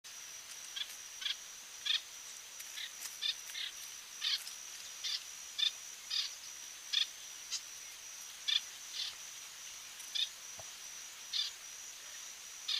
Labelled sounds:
Eurasian Reed Warbler (Acrocephalus scirpaceus)
- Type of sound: call
- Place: brazo del este, sevilla, andalucía, Spain
- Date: 2016-08-13